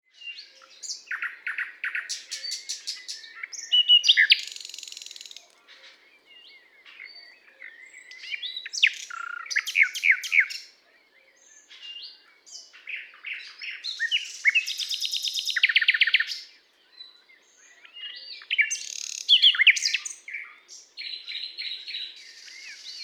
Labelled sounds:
Common Nightingale (Luscinia megarhynchos)
- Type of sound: song
- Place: Mellby, Öland, Sweden
- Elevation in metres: 10
- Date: 2019-05-20 03:36